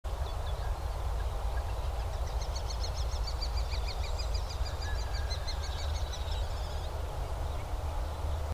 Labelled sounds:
Common Kestrel (Falco tinnunculus)
- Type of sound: call
- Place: espartinas, sevilla, andalucía, Spain
- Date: 2017-02-26
- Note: Grabado en un olivar avandonado cerca de otro que sí se trabaja